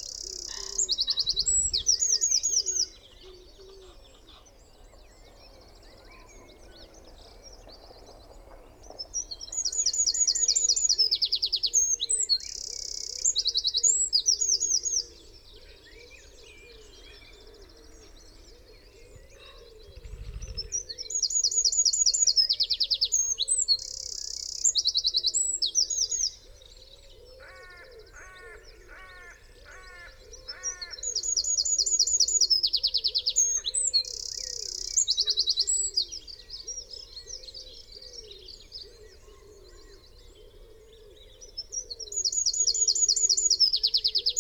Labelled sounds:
Eurasian Wren (Troglodytes troglodytes)
- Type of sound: song